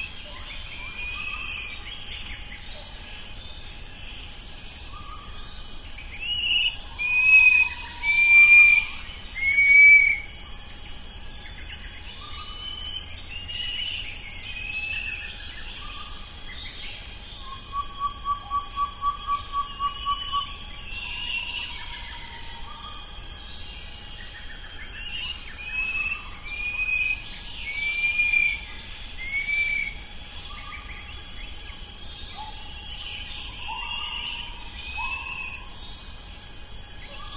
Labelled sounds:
Crested Partridge (Rollulus rouloul)
- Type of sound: song